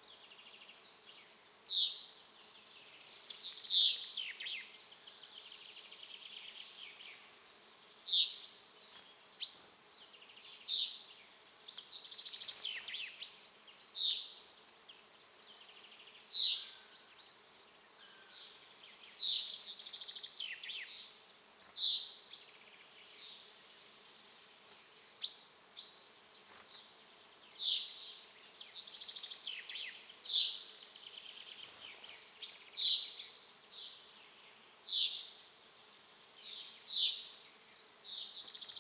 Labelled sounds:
Common Chaffinch (Fringilla coelebs)
- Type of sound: call